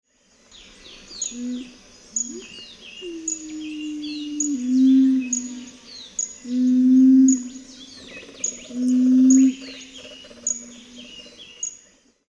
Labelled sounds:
Cloven-feathered Dove (Drepanoptila holosericea)
- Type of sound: song
- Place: Parc les Grandes Fougeres, France
- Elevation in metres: 440
- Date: 2015-12-18 06:00
- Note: Natural vocalization; song from a bird perched high in tall trees in roadside second growth. Seen vocalizing